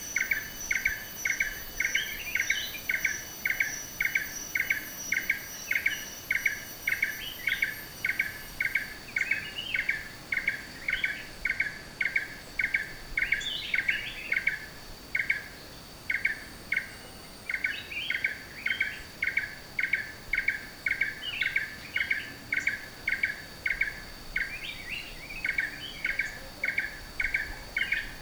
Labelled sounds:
Blue-eared Barbet (Psilopogon duvaucelii)
- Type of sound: song
- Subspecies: orientalis
- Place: Kep NP, Cambodia
- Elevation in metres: 190
- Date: 2012-10-18 10:45